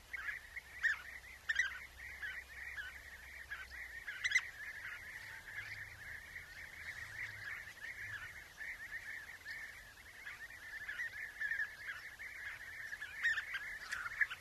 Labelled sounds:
European Bee-eater (Merops apiaster)